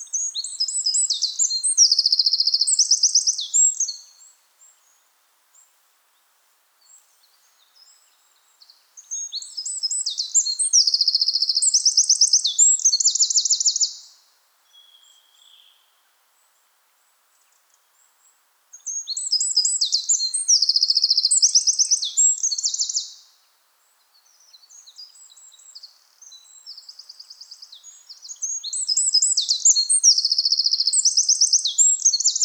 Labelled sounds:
Eurasian Wren (Troglodytes troglodytes)
- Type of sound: song